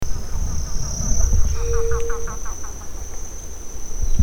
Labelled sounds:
Dark-billed Cuckoo (Coccyzus melacoryphus)
- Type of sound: song
- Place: Forestal Belga (Cruce Caballero), San Pedro, Misiones, Argentina
- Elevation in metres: 420
- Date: 2019-10-11 10:00
- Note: BLL512-69 "AVES ARGENTINAS/AOP Inventario Fauna"